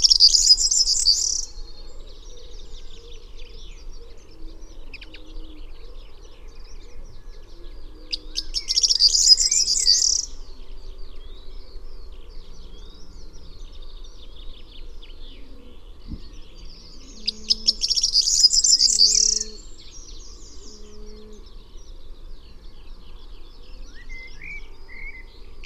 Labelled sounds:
Corn Bunting (Emberiza calandra)
- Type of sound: song